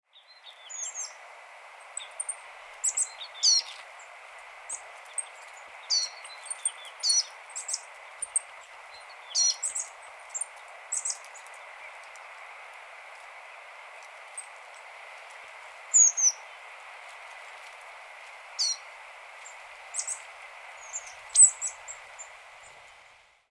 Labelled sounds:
Coal Tit (Periparus ater)
- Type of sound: call
- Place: Białuty, Działdowo County, Warmian-Masurian Voivodeship, Poland
- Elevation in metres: 180
- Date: 2014-01-30 12:30